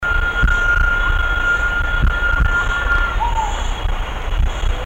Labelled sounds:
Crested Oropendola (Psarocolius decumanus)
- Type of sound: call
- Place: Reserva Los Besotes_Vereda Los Besotes (Cerro Los Besotes), municipio Valledupar, Cesar, Colombia
- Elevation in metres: 330
- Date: 2001-05-24 10:00